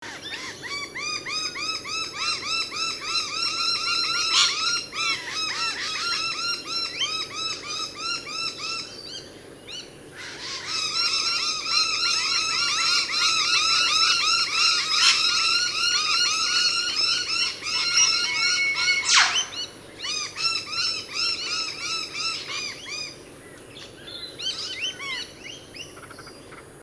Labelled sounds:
Noisy Miner (Manorina melanocephala)
- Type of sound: song
- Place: Noosa Heads, Queensland, Australia
- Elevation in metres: 10
- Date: 2011-10-26 05:00